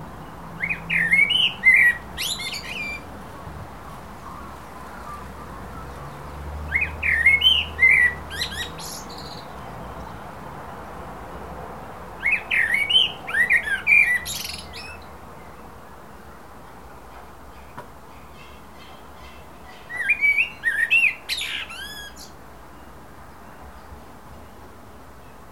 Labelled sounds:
Common Blackbird (Turdus merula)
- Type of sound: song